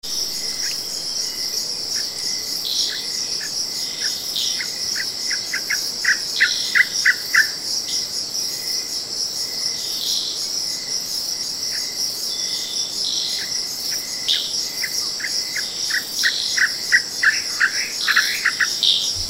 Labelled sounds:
Yellow-whiskered Greenbul (Eurillas latirostris)
- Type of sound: song
- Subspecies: congener
- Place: Atewa Range, Sagyimase, Ghana
- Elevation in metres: 500
- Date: 2010-03-10
- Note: Moving through mixed understory next to the trail